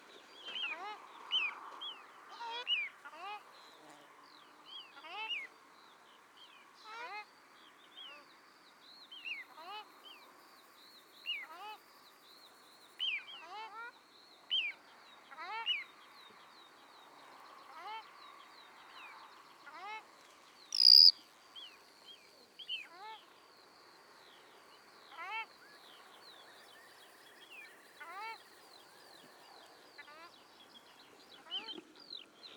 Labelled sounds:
Ruddy Shelduck (Tadorna ferruginea)
- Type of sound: alarm call, call, flight call
- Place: Torma Lake, Buryatia, Russian Federation
- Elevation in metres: 550
- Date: 2019-06-24 10:30